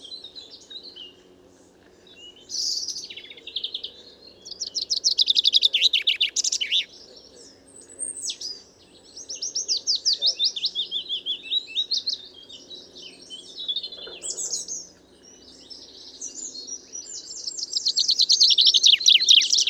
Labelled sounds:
Common Chaffinch (Fringilla coelebs)
- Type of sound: song